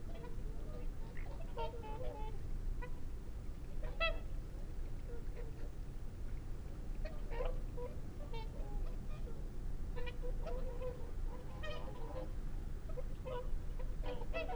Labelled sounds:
Whooper Swan (Cygnus cygnus)